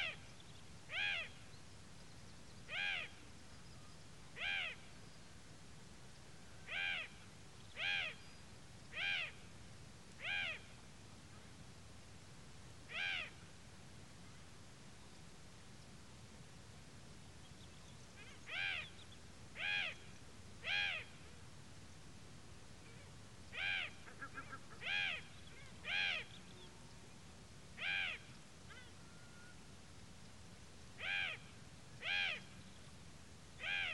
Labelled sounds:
Northern Raven (Corvus corax)
- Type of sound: call